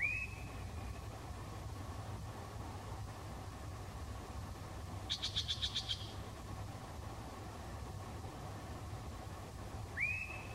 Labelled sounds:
Yellow-breasted Chat (Icteria virens)